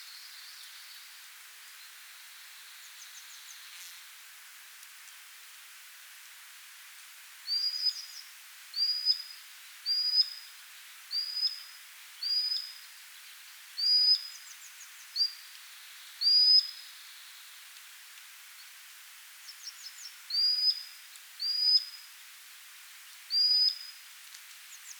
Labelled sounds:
Common Sandpiper (Actitis hypoleucos)
- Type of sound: call